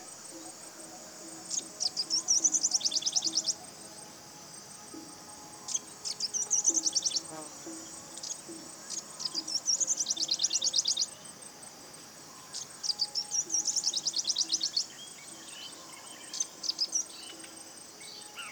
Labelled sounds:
Grey-breasted Prinia (Prinia hodgsonii)
- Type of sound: song
- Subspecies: erro
- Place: Huay Tueng Tao, Chiang Mai, Thailand
- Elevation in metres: 360
- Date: 2018-04-19 12:57